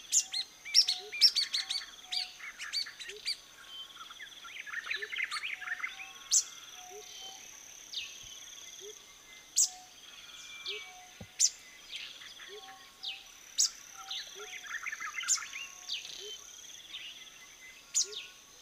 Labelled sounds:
Sierra Leone Prinia (Schistolais leontica)